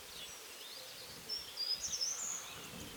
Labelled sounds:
Short-toed Treecreeper (Certhia brachydactyla)
- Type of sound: song
- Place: Bielefeld, Sieben Hügel (near Bielefeld), Detmold, Nordrhein-Westfalen, Germany
- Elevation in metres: 140
- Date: 2021-03-21 06:00